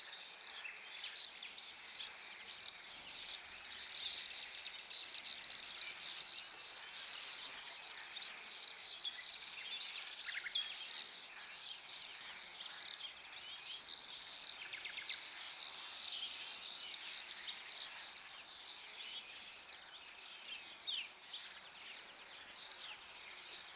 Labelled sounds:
Common Swift (Apus apus)
- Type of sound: song
- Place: Cinco Villas (near Luna), Zaragoza, Aragón, Spain
- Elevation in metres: 500
- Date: 2015-05-31 09:00